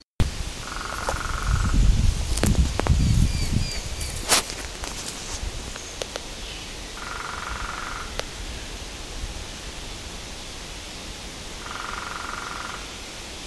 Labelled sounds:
Lesser Spotted Woodpecker (Dryobates minor)
- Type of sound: drumming
- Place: Dosolo, Province of Mantua, Lombardy, Italy
- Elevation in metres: 20
- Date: 2019-05-10 09:30